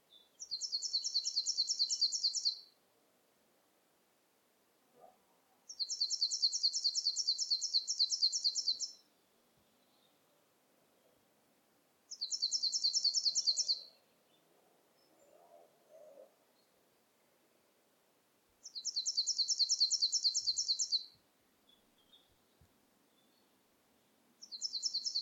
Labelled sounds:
Coal Tit (Periparus ater)
- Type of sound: song